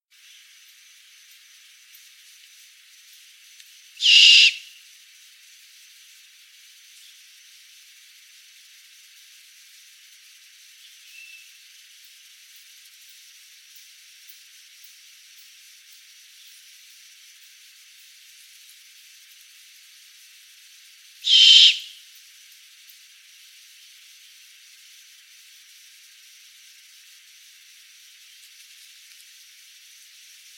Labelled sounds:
Great Horned Owl (Bubo virginianus)
- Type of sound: call
- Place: Mineral Wash, Bill Williams River National Wildlife Refuge, La Paz County, Arizona, United States
- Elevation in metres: 170
- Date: 2015-08-03 05:00
- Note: Bird calls twice during recording, at 0:04 and 0:21. Same individual as XC291157. Amplification, low and high pass filters used in Audacity